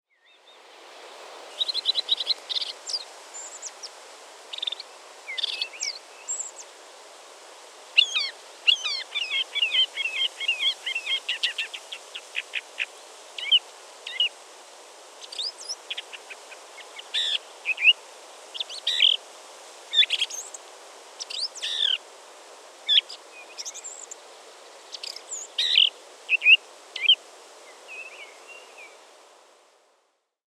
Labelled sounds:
Red-backed Shrike (Lanius collurio)
- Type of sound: mimicry/imitation, song
- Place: Ludvika Municipality, Dalarna County, Sweden
- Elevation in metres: 320
- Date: 2022-05-26 20:30